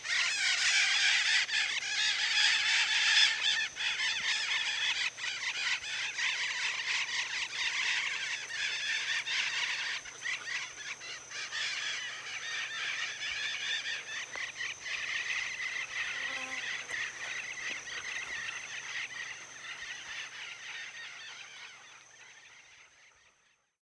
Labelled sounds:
Red-shouldered Macaw (Diopsittaca nobilis)
- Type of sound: call